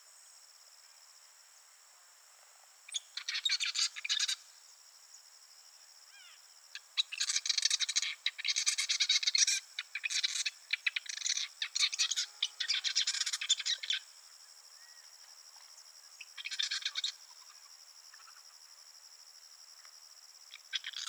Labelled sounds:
Marsh Wren (Cistothorus palustris)
- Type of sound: subsong